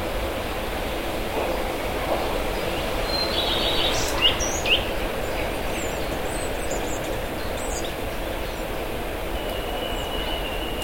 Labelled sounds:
Common Redstart (Phoenicurus phoenicurus)
- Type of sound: song